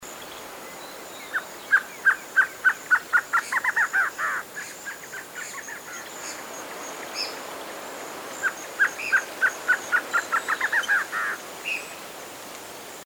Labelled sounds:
Silvery-cheeked Antshrike (Sakesphorus cristatus)
- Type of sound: duet, song
- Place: Tianguá, Serra da Ibiapaba, state of Ceará., Brazil
- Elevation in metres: 750
- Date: 1998-03-13 07:20